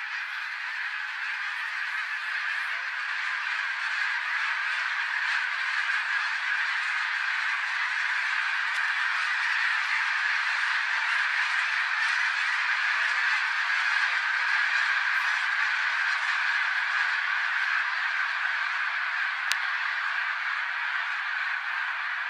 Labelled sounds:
Snow Goose (Anser caerulescens)